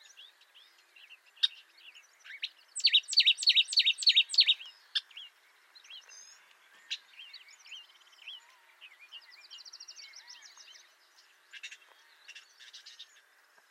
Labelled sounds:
Canyon Towhee (Melozone fusca)
- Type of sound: dawn song